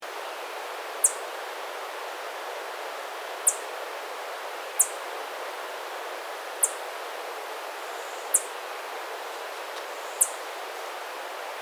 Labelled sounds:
Buff-tailed Coronet (Boissonneaua flavescens)
- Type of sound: song
- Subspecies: flavescens
- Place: R. N. Rio Blanco, Caldas, Colombia
- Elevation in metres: 2600
- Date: 2008-07-20 09:50